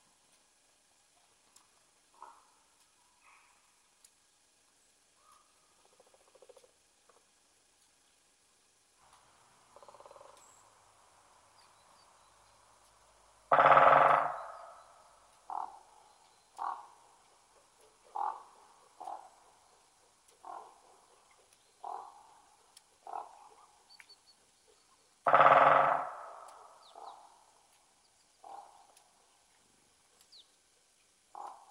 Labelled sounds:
Great Spotted Woodpecker (Dendrocopos major)